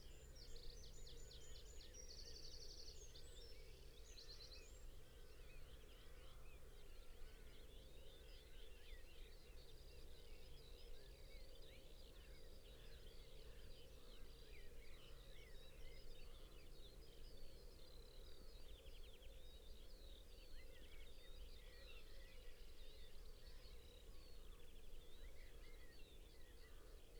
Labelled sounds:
Eurasian Blackcap (Sylvia atricapilla)
- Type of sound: song